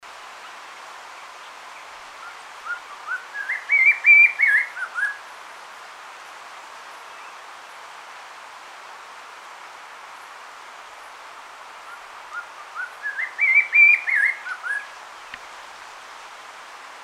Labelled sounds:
Rüppell's Robin-Chat (Cossypha semirufa)
- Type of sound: song
- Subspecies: intercedens
- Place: Kirinyaga County, Kenya
- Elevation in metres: 2100
- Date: 2018-11-13 15:25